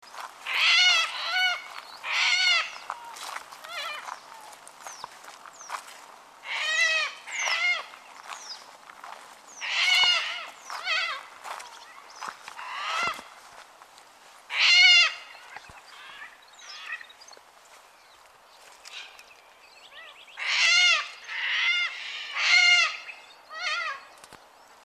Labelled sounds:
Western Corella (Cacatua pastinator)
- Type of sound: call
- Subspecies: derbyi
- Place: Northam, WA, Australia
- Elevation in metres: 150
- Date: 2009-10-20